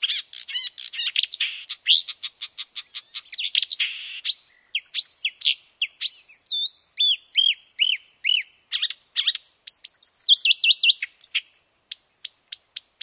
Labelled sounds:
Marsh Warbler (Acrocephalus palustris)